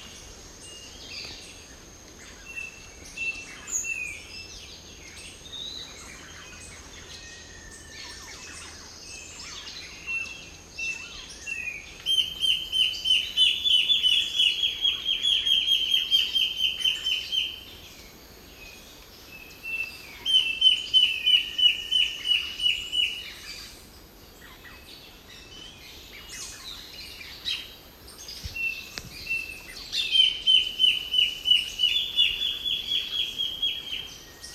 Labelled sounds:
Zeledon's Antbird (Percnostola zeledoni)